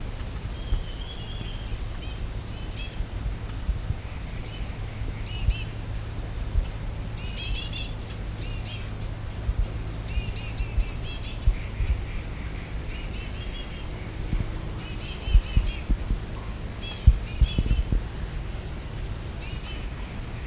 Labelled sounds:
White-bellied Erpornis (Erpornis zantholeuca)
- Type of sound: call
- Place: Fenglouzui, New Taipei City, Taiwan
- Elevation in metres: 550
- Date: 2022-12-23 08:35